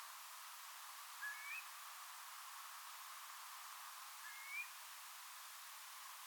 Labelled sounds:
Eurasian Curlew (Numenius arquata)
- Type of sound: nocturnal flight call
- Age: adult
- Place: Ireland, Cork, County Cork
- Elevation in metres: 160
- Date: 2020-09-16 10:30